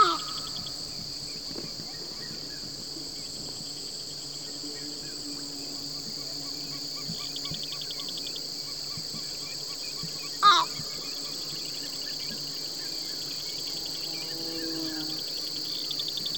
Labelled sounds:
Eurasian Bittern (Botaurus stellaris)
- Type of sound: flight call